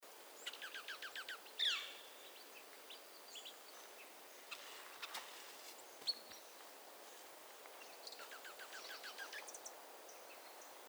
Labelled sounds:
Dark-eyed Junco (Junco hyemalis)
- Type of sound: twitter
- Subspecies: townsendi
- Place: La Corona Arriba, Sierra San Pedro Martir, Baja California, Mexico
- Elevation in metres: 2500
- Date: 2012-08-17 06:26
- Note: interval shortened between calls